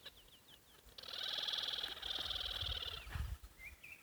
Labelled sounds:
Madagascar Grebe (Tachybaptus pelzelnii)
- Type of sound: song
- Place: Bealanana District, Mahajanga Province, Madagascar
- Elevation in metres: 1600
- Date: 2018-10-07 08:27